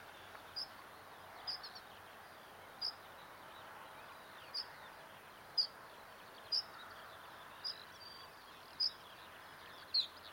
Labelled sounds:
Ortolan Bunting (Emberiza hortulana)
- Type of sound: alarm call, call
- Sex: male
- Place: Saint-Rambert-d'Albon, Drôme, Auvergne-Rhône-Alpes, France
- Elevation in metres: 160
- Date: 2020-05-03 16:00